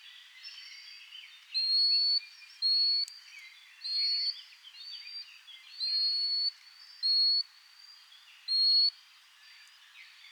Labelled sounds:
Common Sandpiper (Actitis hypoleucos)